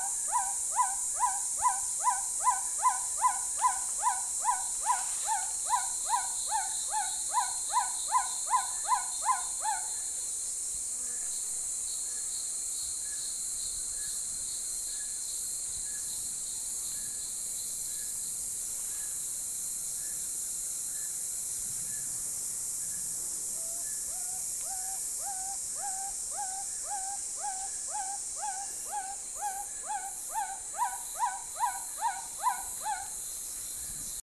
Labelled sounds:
Black-tailed Trogon (Trogon melanurus)
- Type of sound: song